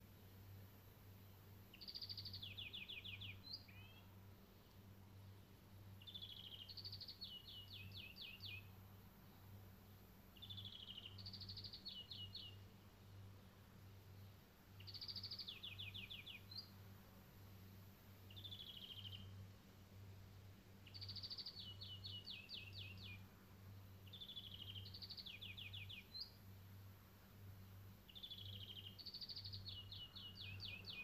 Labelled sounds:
European Greenfinch (Chloris chloris)
- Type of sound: song
- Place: Osijek, Općina Osijek, Osječko-baranjska županija, Croatia
- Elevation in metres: 5
- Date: 2021-07-09 04:30